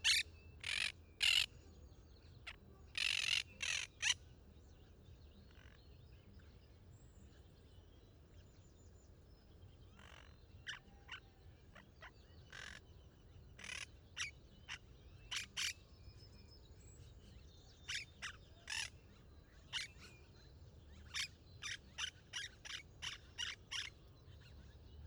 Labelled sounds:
Monk Parakeet (Myiopsitta monachus)
- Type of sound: call